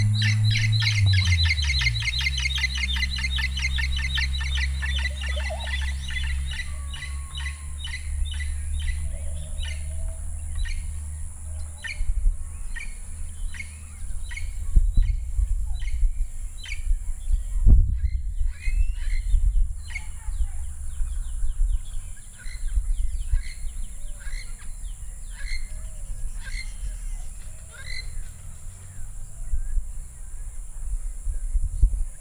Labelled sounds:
Red-lored Amazon (Amazona autumnalis)
- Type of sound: masl approx song
- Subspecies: salvini
- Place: Cano Negro area, Costa Rica
- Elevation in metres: 30
- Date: 2022-04-22 17:00